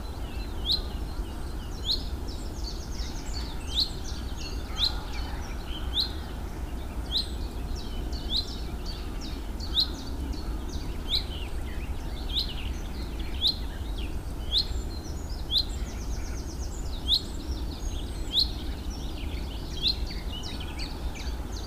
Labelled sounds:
Common Chiffchaff (Phylloscopus collybita)
- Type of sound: call
- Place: Linden, Cuijk, Noord-Brabant, Netherlands
- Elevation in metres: 10
- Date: 2021-04-29 07:21